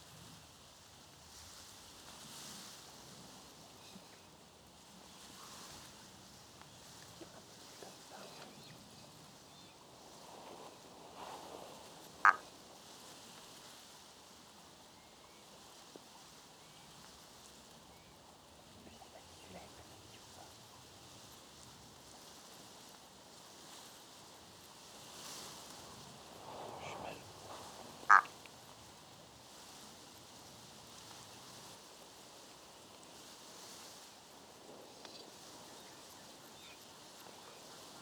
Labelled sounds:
Red-throated Loon (Gavia stellata)